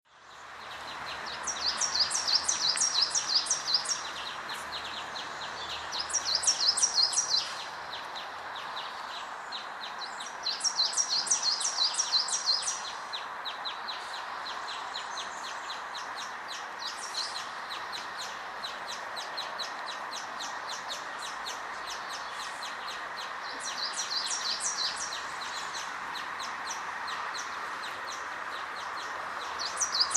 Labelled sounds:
Coal Tit (Periparus ater)
- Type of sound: song
- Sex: male
- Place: São Vicente, Braga, Portugal
- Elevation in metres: 190
- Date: 2020-05-14 11:42